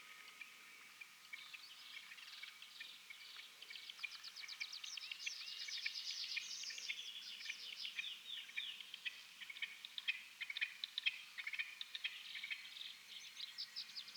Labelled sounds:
Rock Partridge (Alectoris graeca)
- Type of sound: subsong